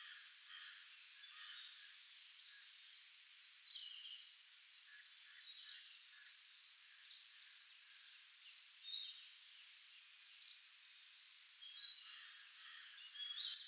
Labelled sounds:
Green Warbler (Phylloscopus nitidus)
- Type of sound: call